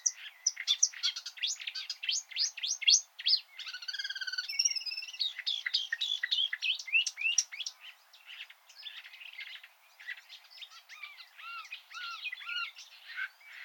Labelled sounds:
Marsh Warbler (Acrocephalus palustris)
- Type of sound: song